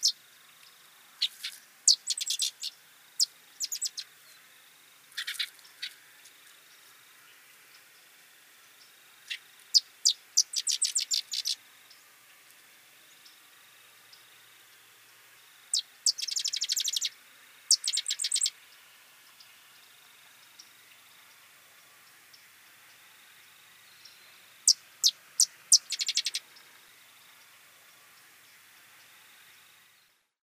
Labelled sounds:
Sedge Wren (Cistothorus stellaris)